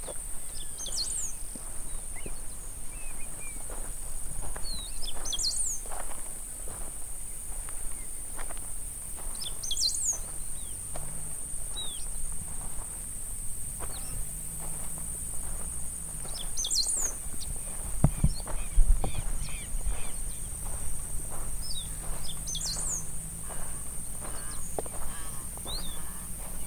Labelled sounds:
Ibera Seedeater (Sporophila digiacomoi)